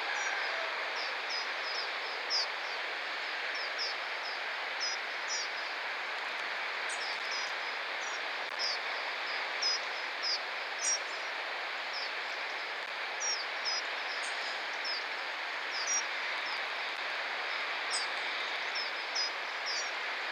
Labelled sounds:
Dunnock (Prunella modularis)
- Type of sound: call